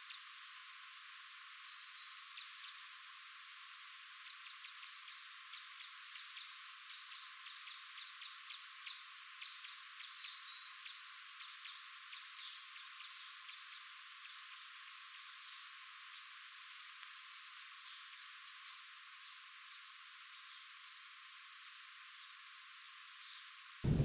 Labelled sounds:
Red Crossbill (Loxia curvirostra)
- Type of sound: flight call